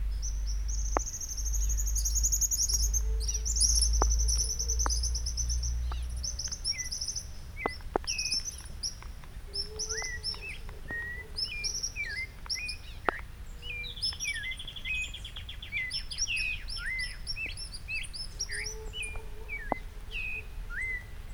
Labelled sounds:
Tropical Kingbird (Tyrannus melancholicus)
- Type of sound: song
- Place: Summit Ponds, Panama province, Panama
- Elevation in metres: 70
- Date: 2017-03-25 10:03